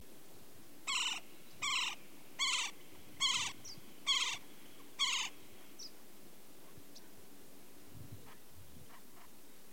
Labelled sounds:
Gila Woodpecker (Melanerpes uropygialis)
- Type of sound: call
- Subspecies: uropygialis
- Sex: male
- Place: Bill Williams River NWR, Arizona, United States
- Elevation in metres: 150
- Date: 2013-02-07 09:00
- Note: Male from same pair as XC121405. Note three quiet grating/grunting calls at the end of this cut